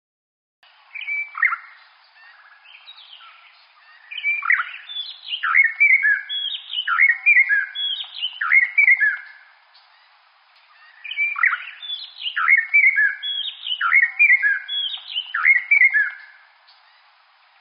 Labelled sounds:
Spotted Palm Thrush (Cichladusa guttata)
- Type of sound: song
- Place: Paraa, Murchinson Falls National Park, NW Uganda, Uganda
- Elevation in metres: 800
- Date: 2011-07-07 06:24